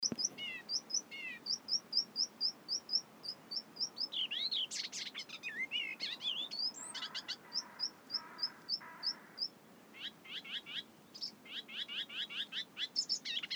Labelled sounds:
Melodious Warbler (Hippolais polyglotta)
- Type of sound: song
- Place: Gulpen - Wittem, Netherlands
- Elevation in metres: 162
- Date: 2010-06-16 08:00